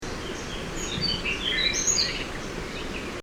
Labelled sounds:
Tickell's Blue Flycatcher (Cyornis tickelliae)
- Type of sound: call
- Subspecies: tickelliae
- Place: Sinhgad Payatha (near Aatekar Vasti), Pune, Maharashtra, India
- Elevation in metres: 700
- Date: 2014-09-12 12:03